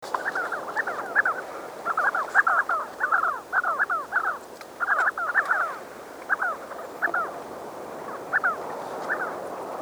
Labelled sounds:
Spotted Sandgrouse (Pterocles senegallus)
- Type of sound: flight call
- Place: Muntasar oasis, Oman
- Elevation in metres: 130
- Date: 2018-02-01 13:00